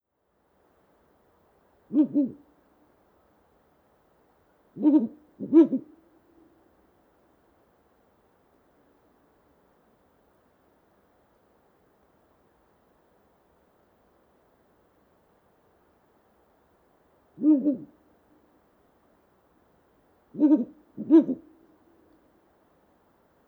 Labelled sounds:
Ural Owl (Strix uralensis)
- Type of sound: song
- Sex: male
- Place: Umeå stad, Västerbottens län, Sweden
- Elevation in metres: 10
- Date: 2018-05-13 23:00